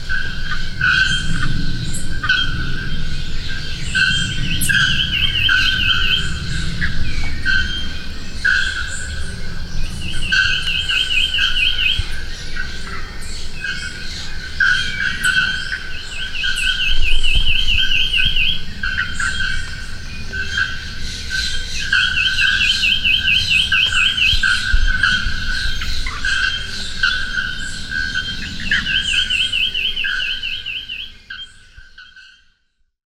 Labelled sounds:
Lemon-chested Greenlet (Hylophilus thoracicus)
- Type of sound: song